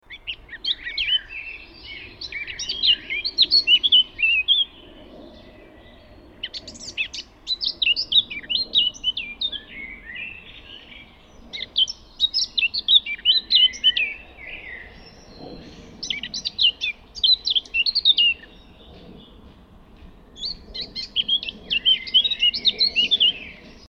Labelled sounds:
Eurasian Blackcap (Sylvia atricapilla)
- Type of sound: song
- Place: Årike fyris (near Uppsala), Uppsala, Uppsala län, Sweden
- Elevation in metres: 0
- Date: 2019-05-28 19:05